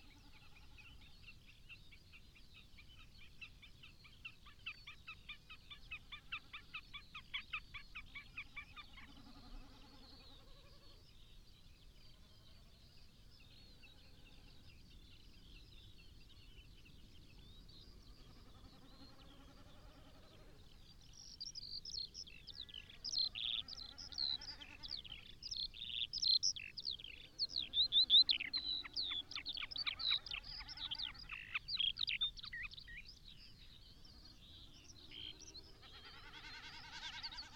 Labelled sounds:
Common Snipe (Gallinago gallinago)